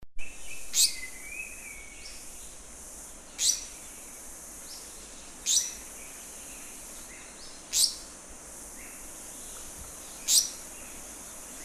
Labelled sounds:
Black-cheeked Gnateater (Conopophaga melanops)
- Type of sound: call
- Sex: male
- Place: Intervales State Park. Residential area, Brazil
- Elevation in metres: 850
- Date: 2013-12-28 15:30